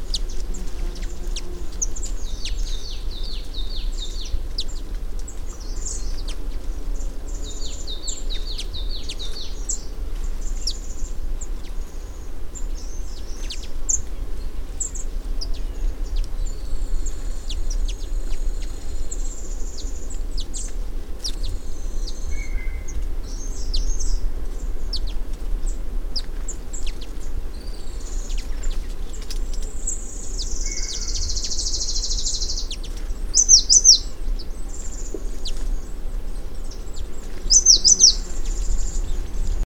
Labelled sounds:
White-throated Bushtit (Aegithalos niveogularis)
- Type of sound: call